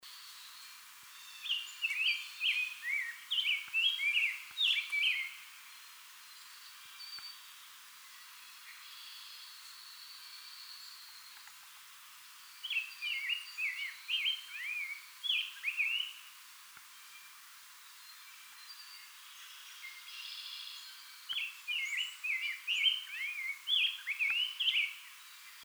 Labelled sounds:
Rose-breasted Grosbeak (Pheucticus ludovicianus)
- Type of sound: song
- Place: Bear Creek, Oakland County, Michigan, United States
- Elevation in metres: 300
- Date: 2016-05-04 08:30